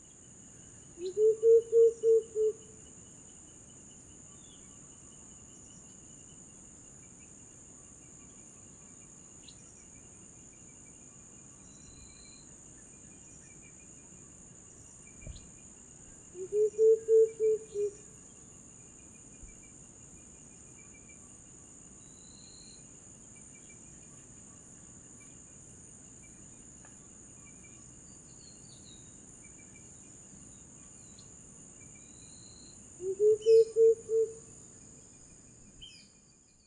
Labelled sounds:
Black-throated Coucal (Centropus leucogaster)
- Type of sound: song
- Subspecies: leucogaster
- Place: Parc National de la Forêt du Banco, Abidjan, Ivory Coast
- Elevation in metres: 30
- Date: 2017-12-10 08:15